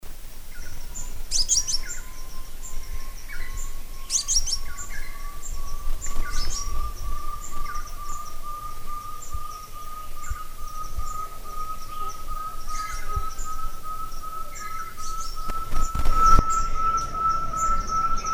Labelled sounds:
Orange-necked Partridge (Arborophila davidi)
- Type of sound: song
- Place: Seima Biodiversity Conservation Area - trails behind HQ, Cambodia
- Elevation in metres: 160
- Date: 2012-03-18 07:30